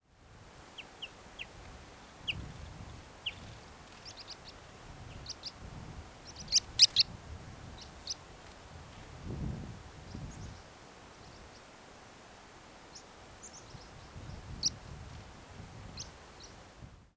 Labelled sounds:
Meadow Pipit (Anthus pratensis)
- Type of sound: flight call
- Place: Schlappinerjoch, Gargellen, Bez. Bludenz, Vorarlberg, Austria
- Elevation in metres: 2200
- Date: 2021-10-25 10:45